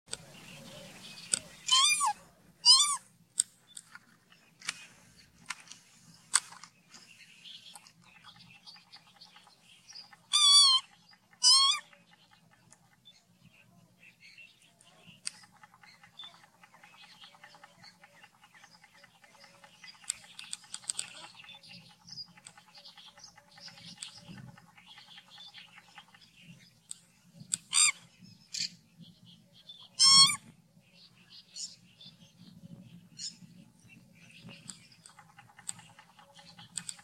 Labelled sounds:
Pheasant-tailed Jacana (Hydrophasianus chirurgus)
- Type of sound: call
- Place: Nalsarovar, Ahmedabad, Gujarat, India
- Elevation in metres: 10
- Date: 2018-05-05 08:43
- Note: A Pheasant-tailed Jacana trying to distract our attention from its quite exposed nesting site